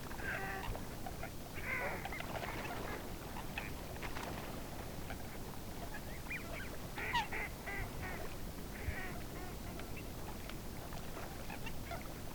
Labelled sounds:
American Coot (Fulica americana)
- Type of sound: call